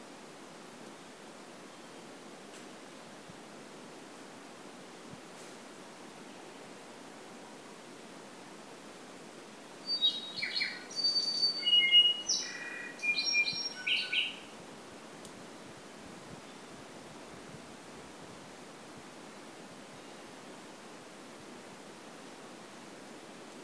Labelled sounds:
Slate-colored Solitaire (Myadestes unicolor)
- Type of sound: song